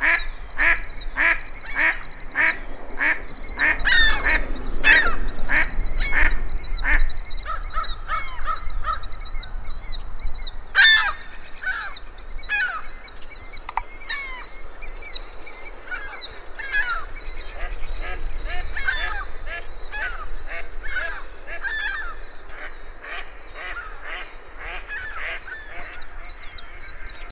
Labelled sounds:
Ring-billed Gull (Larus delawarensis)